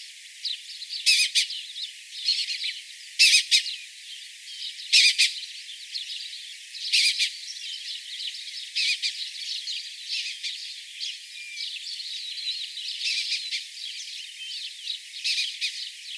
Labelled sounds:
Lesser Kestrel (Falco naumanni)
- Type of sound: flight call